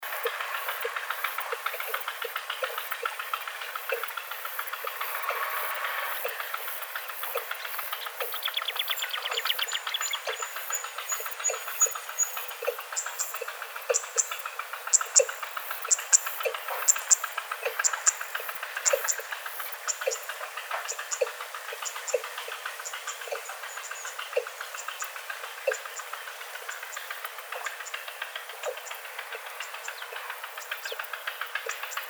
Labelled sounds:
Watercock (Gallicrex cinerea)
- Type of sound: call
- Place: Phnom Krom Marsh, nr Siem Reap, Cambodia
- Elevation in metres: 10
- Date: 2013-03-13 09:00
- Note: The watercock is making the low-pitched "chuck" notes, the first clear note being at about 04:00 s. Zitting Cisticola starts its display flight at about 09:00 s